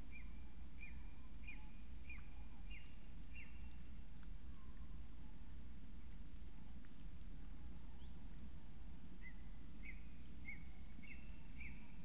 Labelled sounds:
Greater Spotted Eagle (Clanga clanga)